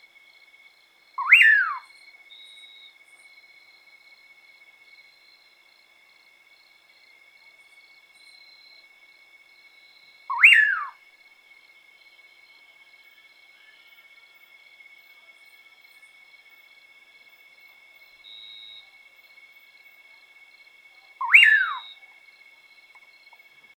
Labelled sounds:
Pauraque (Nyctidromus albicollis)
- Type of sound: song